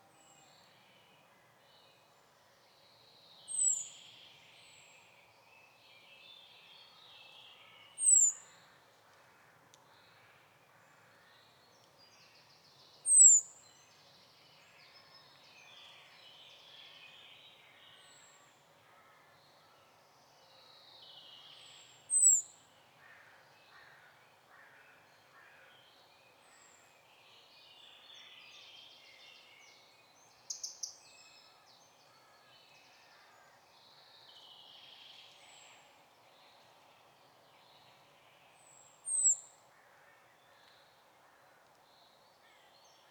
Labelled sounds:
European Robin (Erithacus rubecula)
- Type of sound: alarm call